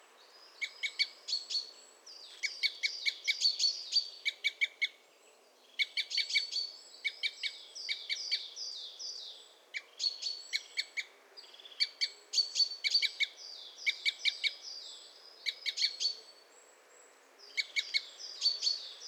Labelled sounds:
Red Crossbill (Loxia curvirostra)
- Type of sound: alarm call, call
- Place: Grande-Rivière Château, Jura, Bourgogne-Franche-Comté, France
- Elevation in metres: 1100
- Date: 2021-04-05 07:00